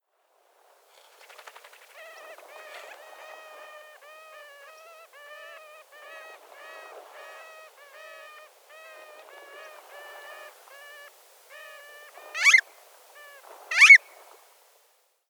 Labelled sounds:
Andean Flicker (Colaptes rupicola)
- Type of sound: Feeding calls chicks, begging call, call
- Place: Parinacota, XV Region, Chile
- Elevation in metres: 4400
- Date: 2019-08-03 10:00